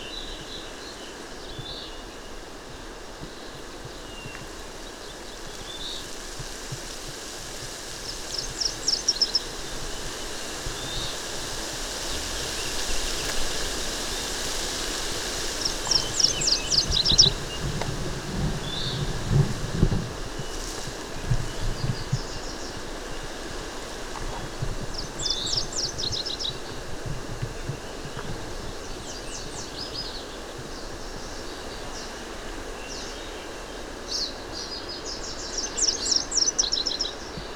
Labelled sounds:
Hermit Thrush (Catharus guttatus)
- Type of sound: song
- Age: adult
- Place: Changing Canyon Trail, Lamoille Canyon, Ruby Mountains Elko County, Nevada, United States
- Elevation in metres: 2500
- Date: 2021-07-11 08:30
- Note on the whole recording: Aspen and willow riparian with understory shrubs. The thrush was up in a higher conifer stand